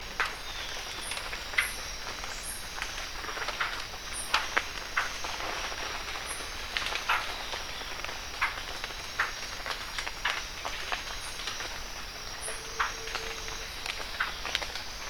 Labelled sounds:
Black-bellied Gnateater (Conopophaga melanogaster)
- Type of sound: call
- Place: Carajás, Aguas Claras area, Pará, Brazil
- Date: 2005-01-20 08:00
- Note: ID certainty 100%. (Archiv. tape 356 side B track 11 seq. B)